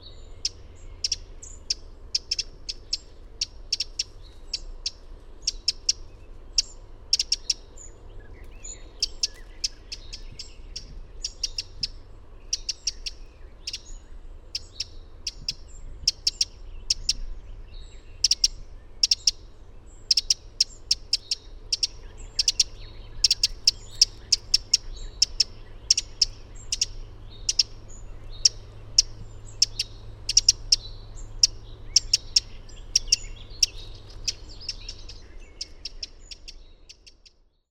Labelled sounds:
Eurasian Wren (Troglodytes troglodytes)
- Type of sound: call